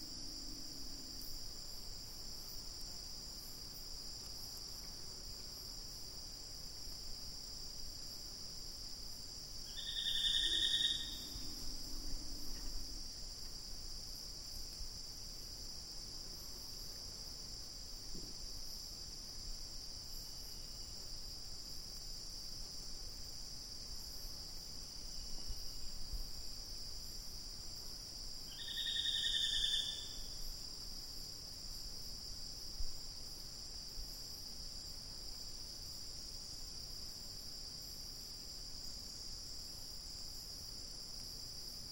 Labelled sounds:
Spangled Drongo (Dicrurus bracteatus)
- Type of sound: call
- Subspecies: morotensis
- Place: East Morotai, Morotai Island, North Maluku, Indonesia
- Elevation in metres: 540
- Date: 2014-07-05 13:25
- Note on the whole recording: Same bird as XC194914. Calls remind somewhat Rufous-necked Sparrowhawk call. In primary forest